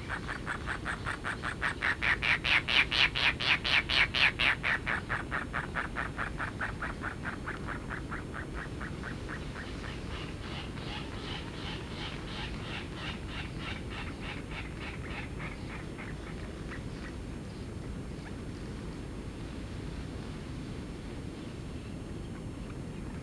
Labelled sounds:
White Tern (Gygis alba)
- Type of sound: call